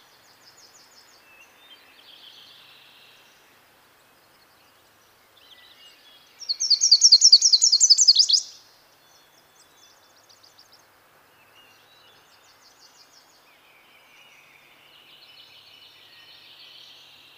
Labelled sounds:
Myrtle Warbler (Setophaga coronata)
- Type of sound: song